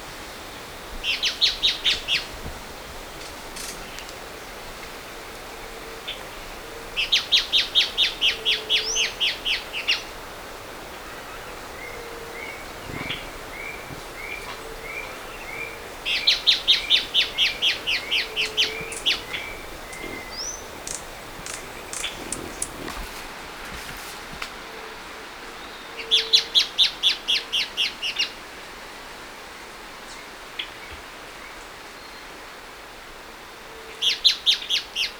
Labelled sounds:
Fuscous Flycatcher (Cnemotriccus fuscatus)
- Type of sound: song
- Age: adult
- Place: Bypass RN9, San Ramón - San Joaquín, Beni, Bolivia
- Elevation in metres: 130
- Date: 2022-12-10 08:30